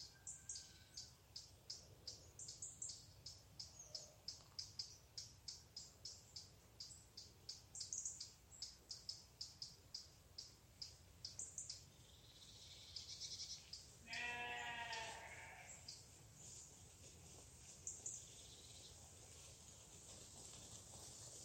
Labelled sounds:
Eurasian Blackcap (Sylvia atricapilla)
- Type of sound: alarm call